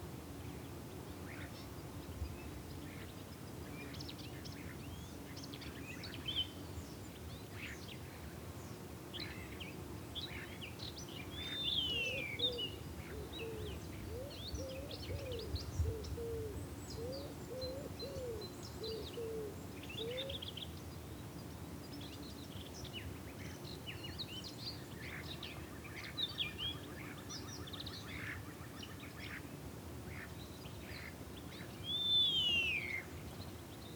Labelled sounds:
Common Starling (Sturnus vulgaris)